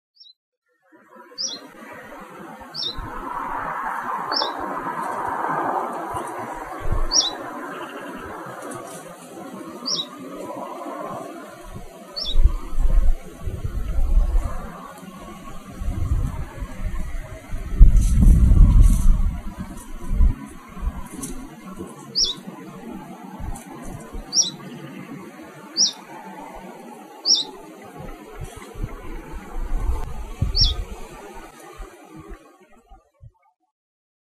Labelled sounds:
Common Chiffchaff (Phylloscopus collybita)
- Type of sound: call
- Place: Lake Trasimeno Regional Park, Umbria Region, Italy
- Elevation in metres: 260
- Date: 2008-11-18 15:00
- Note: Sweo call from an individual hopping in the reedbed.Sound filtered for reducing traffic and wind's noise